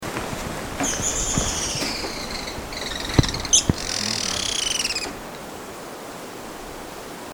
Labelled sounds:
Juan Fernandez Tit-Tyrant (Anairetes fernandezianus)
- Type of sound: call
- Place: Juan Fernández, Valparaiso, Región de Valparaíso, Chile
- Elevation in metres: 460
- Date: 2016-11-21 10:30